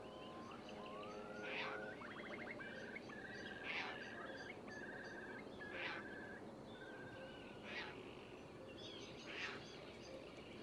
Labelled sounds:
Caspian Tern (Hydroprogne caspia)
- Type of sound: flight call
- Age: adult
- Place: Arrondissement de Lons-le-Saunier (near Lombard), Jura, Bourgogne-Franche-Comté, France
- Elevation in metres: 200
- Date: 2023-05-07 20:00